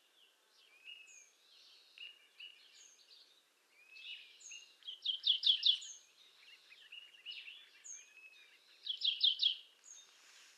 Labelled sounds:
Olive Warbler (Peucedramus taeniatus)
- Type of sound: song